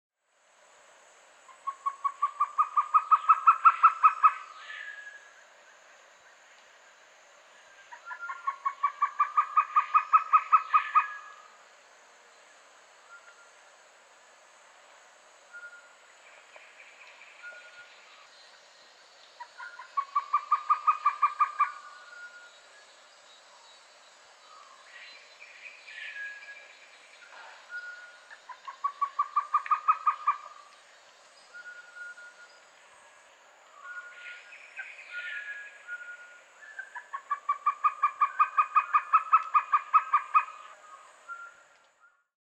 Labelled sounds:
Guianan Trogon (Trogon violaceus)
- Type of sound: song
- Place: Mozeskreek area, W Suriname, Suriname
- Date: 2011-03-14